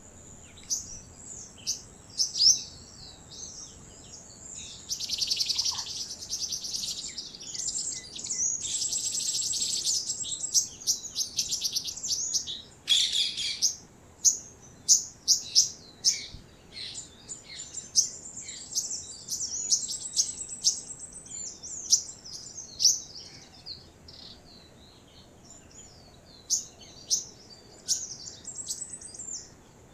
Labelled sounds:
Purple Sunbird (Cinnyris asiaticus)
- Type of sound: call
- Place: IIT Madras, Chennai, Tamil Nadu, India
- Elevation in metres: 10
- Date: 2019-01-25 07:54